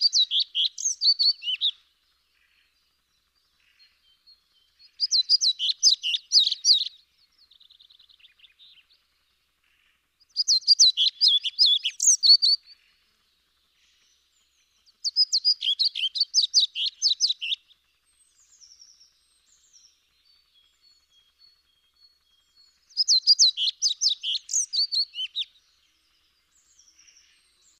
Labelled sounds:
European Pied Flycatcher (Ficedula hypoleuca)
- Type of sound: song